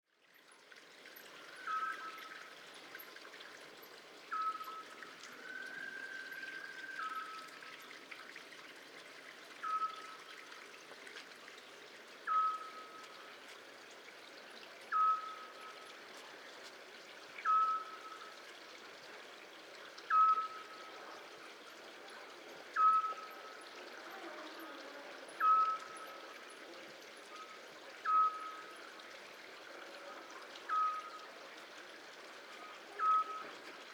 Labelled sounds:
Eurasian Scops Owl (Otus scops)
- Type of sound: song
- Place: Khar Turan National Park (near Biyārjomand), Shahrud, Semnan, Iran
- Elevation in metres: 1100
- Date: 2017-04-18 00:32